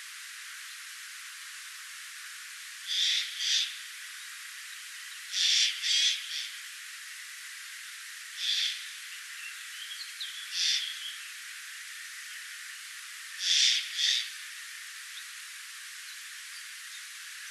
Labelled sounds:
Eurasian Jay (Garrulus glandarius)